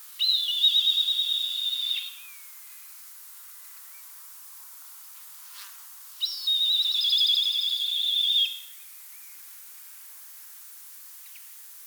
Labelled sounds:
Black Kite (Milvus migrans)